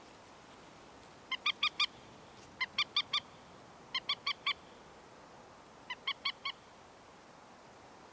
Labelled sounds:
Common Moorhen (Gallinula chloropus)
- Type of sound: nocturnal flight call
- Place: Carolles, Manche, Normandie, France
- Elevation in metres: 60
- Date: 2022-04-20 23:00